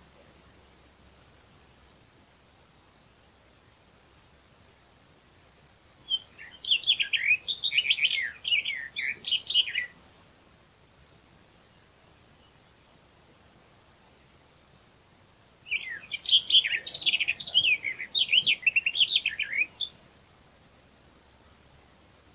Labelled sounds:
Barred Warbler (Curruca nisoria)
- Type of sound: song